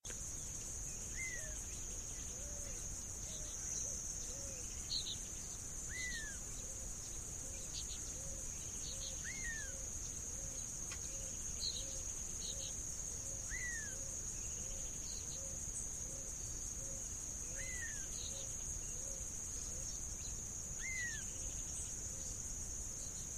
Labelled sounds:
Large Elaenia (Elaenia spectabilis)
- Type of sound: call
- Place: Bella Unión, Artigas, Uruguay
- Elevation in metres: 40
- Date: 2009-02-27 11:20